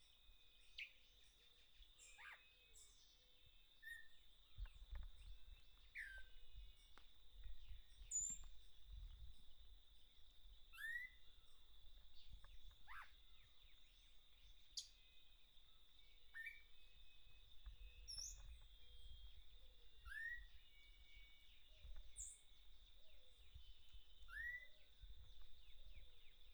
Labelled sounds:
La Selle Thrush (Turdus swalesi)
- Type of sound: song